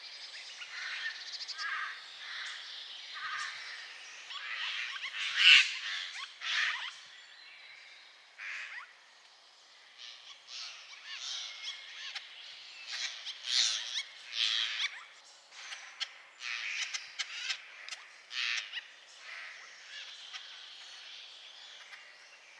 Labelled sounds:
Eurasian Jay (Garrulus glandarius)
- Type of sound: different interaction calls
- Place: Chassey, Côte-d'Or, Bourgogne-Franche-Comté, France
- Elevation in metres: 340
- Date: 2023-03-22 09:00
- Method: in the hand